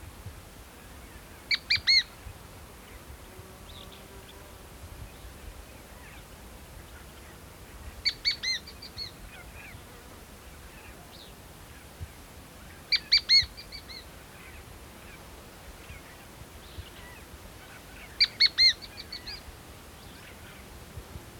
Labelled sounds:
Rusty-headed Spinetail (Synallaxis fuscorufa)
- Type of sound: song